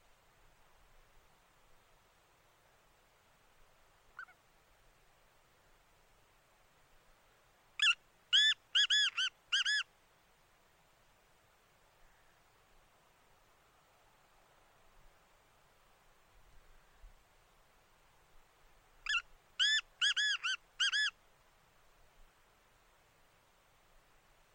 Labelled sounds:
Black Francolin (Francolinus francolinus)